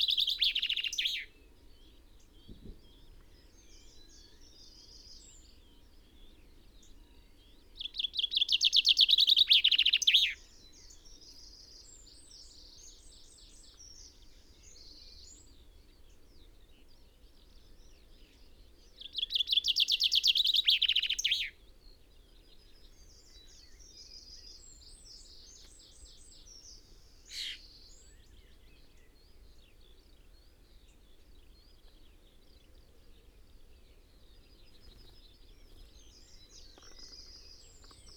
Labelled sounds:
Common Chaffinch (Fringilla coelebs)
- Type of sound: song